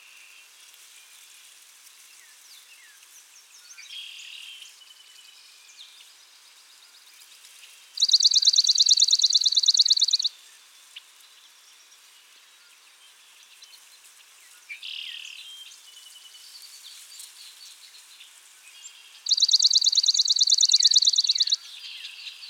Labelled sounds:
Swamp Sparrow (Melospiza georgiana)
- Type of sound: song